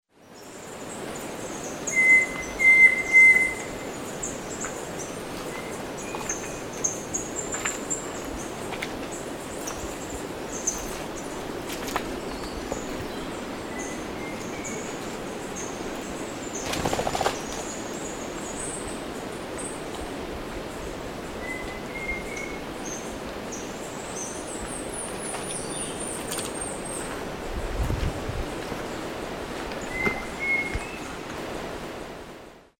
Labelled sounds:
White-bellied Antpitta (Grallaria hypoleuca)
- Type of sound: song
- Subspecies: castanea
- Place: Napo: 'Cabañas San Isidro', 1-2 km SW Cosanga, Ecuador
- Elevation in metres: 1950